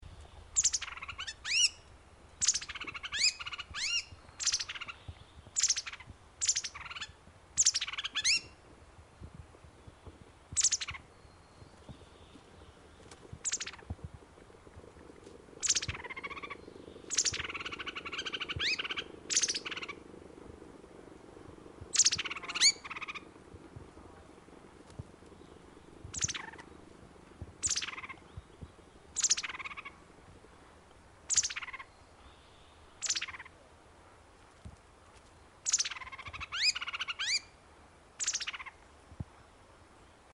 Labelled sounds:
White-whiskered Laughingthrush (Trochalopteron morrisonianum)
- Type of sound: alarm call
- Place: Dasyeushan Forest Reserve, Taiwan
- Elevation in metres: 2400
- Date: 2010-05-18 10:00